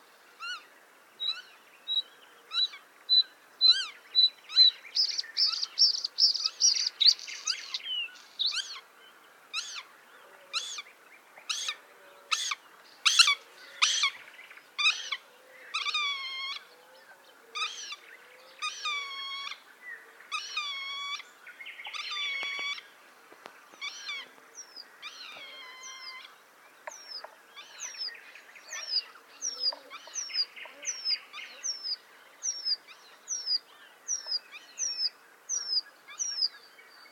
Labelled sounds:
Northern Lapwing (Vanellus vanellus)
- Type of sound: alarm call, flight call
- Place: Mścichy, Gmina Radziłów, grajewski, podlaskie, Poland
- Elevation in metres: 100
- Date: 2022-06-05 21:00
- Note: marsh, isolated bushes and trees